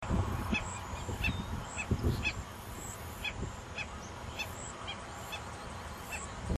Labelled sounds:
Black-necked Stilt (Himantopus mexicanus)
- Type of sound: call
- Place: Canelones, Uruguay
- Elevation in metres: 00
- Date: 2006-11-25 19:15